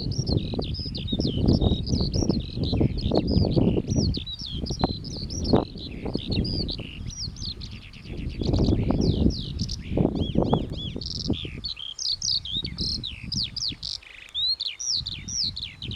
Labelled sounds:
Eurasian Skylark (Alauda arvensis)